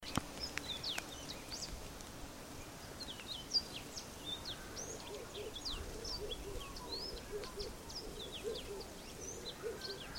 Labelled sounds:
Yellow-fronted Canary (Crithagra mozambica)
- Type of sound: song
- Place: Xanadu Farm, Lusaka, Zambia
- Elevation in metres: 1300
- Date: 2014-11-09 15:00